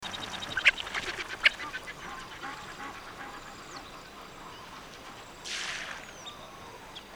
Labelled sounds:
Blue-billed Teal (Spatula hottentota)
- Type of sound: call
- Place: Lake Boyo marshes, Ethiopia
- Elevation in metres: 1900
- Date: 2015-01-09 16:30
- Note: two calls from a bird flushing off a large, shallow pool of water at the marshy margins of an agricultural field